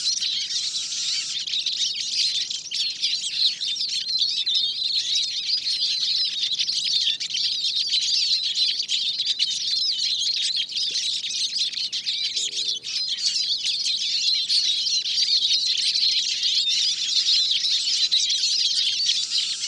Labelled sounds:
Eurasian Siskin (Spinus spinus)